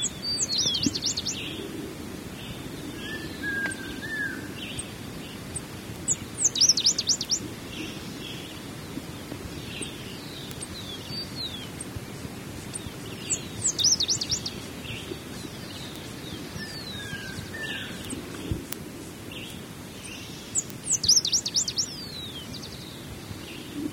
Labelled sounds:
Bay-crowned Brushfinch (Atlapetes seebohmi)
- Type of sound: song